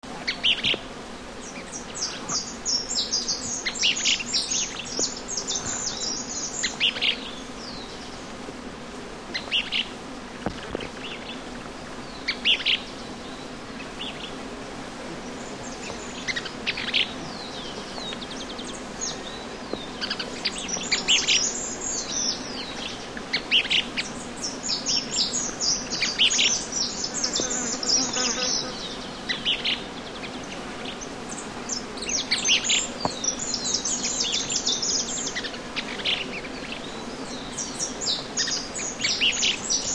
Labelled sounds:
Mouse-colored Tyrannulet (Phaeomyias murina)
- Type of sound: dawn song
- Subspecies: ignobilis
- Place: Chuquisaca: Molani, Bolivia
- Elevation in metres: 2500
- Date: 1995-03-18 17:00
- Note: farmland in transitional zone between arid and semi-humid. Ref: NK CLXIIIB 307-317